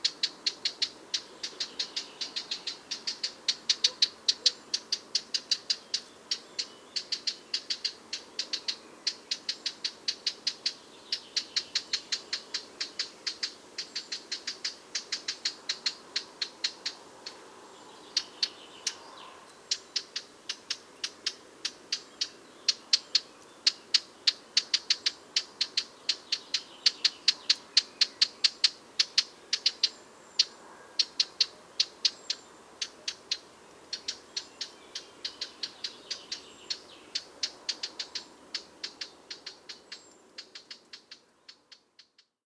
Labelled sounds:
Eurasian Blackcap (Sylvia atricapilla)
- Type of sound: alarm call